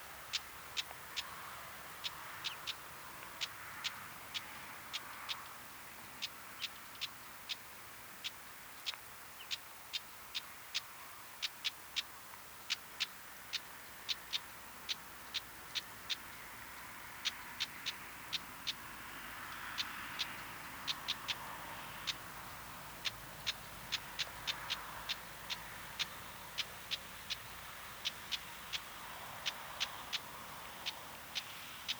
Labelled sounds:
Booted Warbler (Iduna caligata)